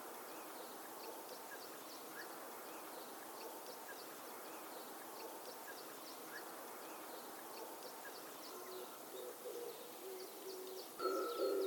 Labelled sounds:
Oriental Turtle Dove (Streptopelia orientalis)